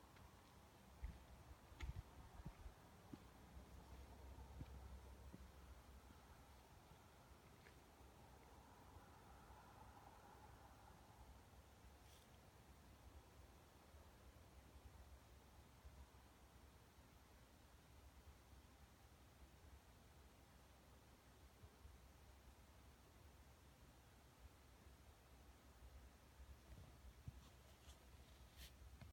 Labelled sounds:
Great Horned Owl (Bubo virginianus)
- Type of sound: call